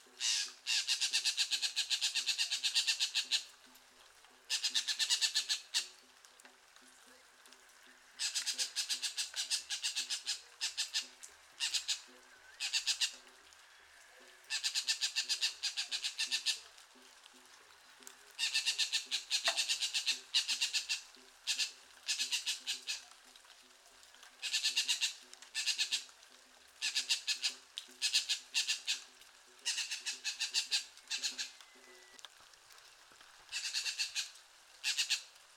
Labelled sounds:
Green Jay (Cyanocorax luxuosus)
- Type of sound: song
- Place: Jalpan de Serra, Jalpan de Serra, Querétaro, Mexico
- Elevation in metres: 750
- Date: 2020-01-19 17:00